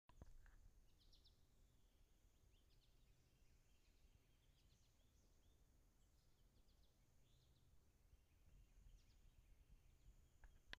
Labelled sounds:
American Goldfinch (Spinus tristis)
- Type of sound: flight call
- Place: Joe Kurz WMA, Georgia, United States
- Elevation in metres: 260
- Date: 2017-05-26 09:30